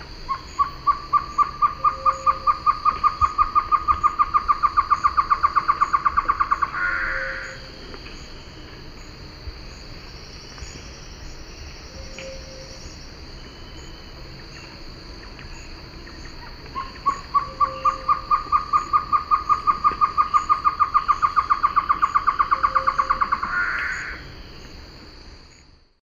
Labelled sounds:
Great Antshrike (Taraba major)
- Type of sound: song